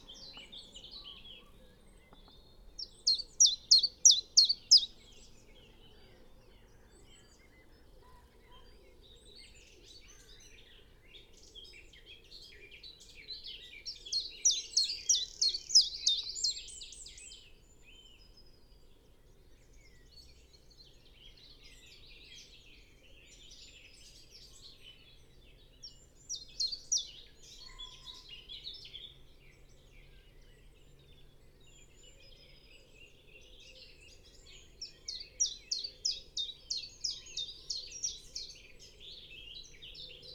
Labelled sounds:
Common Chiffchaff (Phylloscopus collybita)
- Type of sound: song
- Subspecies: collybita
- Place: Ryedale District, (near West Lutton), North Yorkshire, England, United Kingdom
- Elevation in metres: 90
- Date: 2019-04-20 07:03